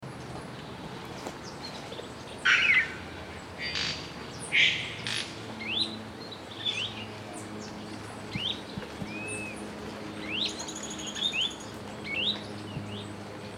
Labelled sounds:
Three-wattled Bellbird (Procnias tricarunculatus)
- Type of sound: song
- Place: La Selva, Sarapiqui, Heredia, Costa Rica
- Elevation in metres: 70
- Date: 2019-07-19 07:00